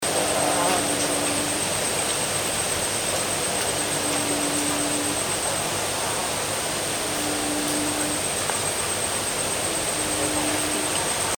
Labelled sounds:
Common Buttonquail (Turnix sylvaticus)
- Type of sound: call
- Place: Hoedspruit, South Africa
- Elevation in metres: 550
- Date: 2020-03-22 18:00